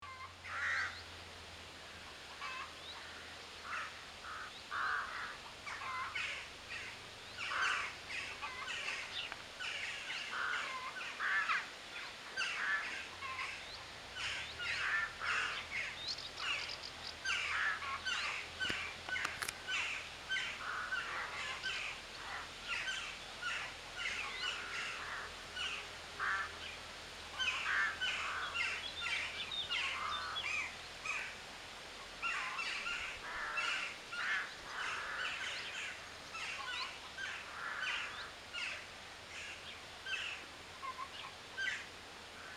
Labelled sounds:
Western Jackdaw (Coloeus monedula)
- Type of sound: call
- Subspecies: spermologus
- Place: Toky, Pidvolochys'kyi district, Ternopil's'ka oblast, Ukraine
- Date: 2019-06-18 10:53